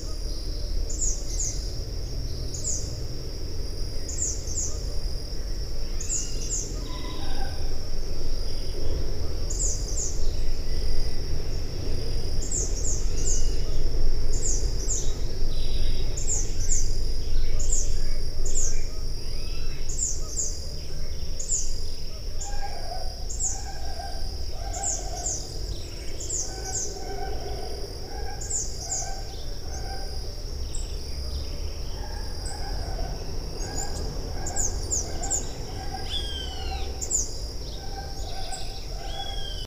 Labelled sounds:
Chestnut-vented Conebill (Conirostrum speciosum)
- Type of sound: call